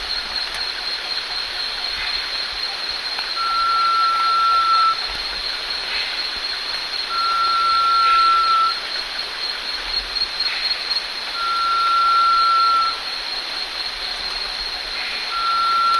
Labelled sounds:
Blue-banded Pitta (Erythropitta arquata)
- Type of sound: song
- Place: Bakalalan, Sarawak, Borneo, Malaysia
- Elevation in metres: 1200
- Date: 2014-11-05 08:00